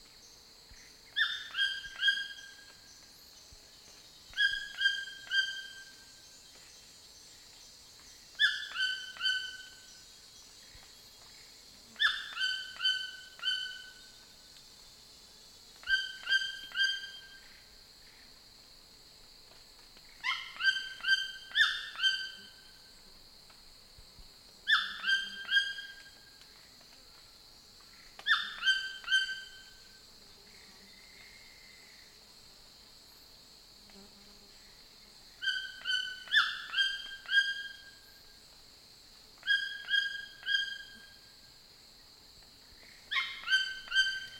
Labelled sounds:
White-throated Toucan (Ramphastos tucanus)